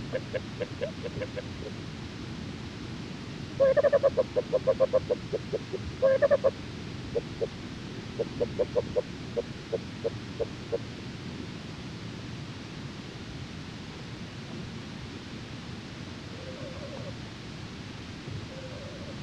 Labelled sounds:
Lesser Nighthawk (Chordeiles acutipennis)